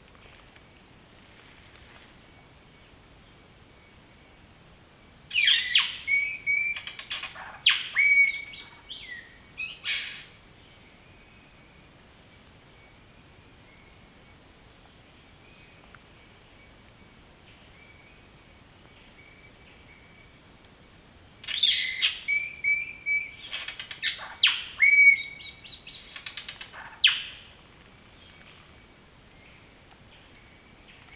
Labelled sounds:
Tooth-billed Bowerbird (Scenopoeetes dentirostris)
- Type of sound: song